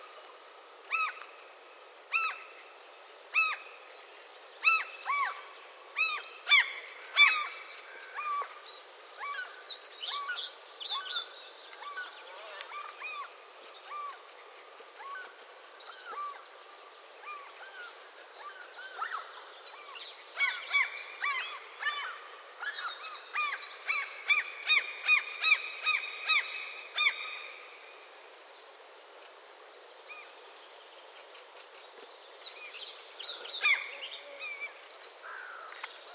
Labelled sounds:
Common Gull (Larus canus)